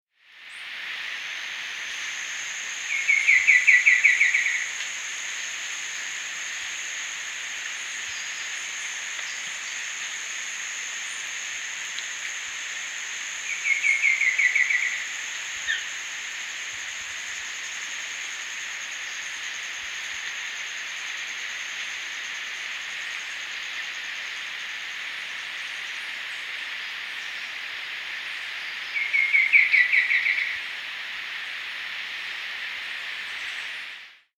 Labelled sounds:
Bicolored Antvireo (Dysithamnus occidentalis)
- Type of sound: song
- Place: PN Tatamá, Montezuma trail near Pueblo Rico, Risaralda, Colombia
- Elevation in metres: 1600
- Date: 2010-01-01 15:15